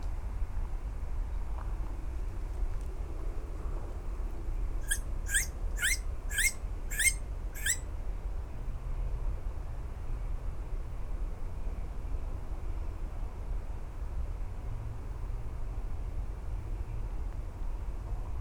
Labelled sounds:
Long-eared Owl (Asio otus)